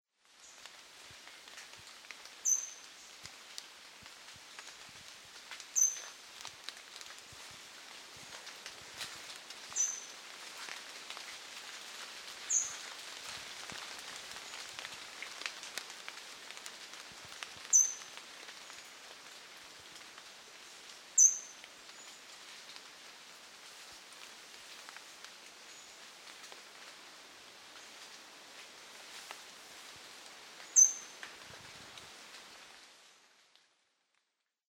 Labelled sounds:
Yellowish Flycatcher (Empidonax flavescens)
- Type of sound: call
- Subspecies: flavescens
- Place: Monteverde, Puntarenas, Costa Rica
- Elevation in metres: 1530
- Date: 2010-02-20 09:17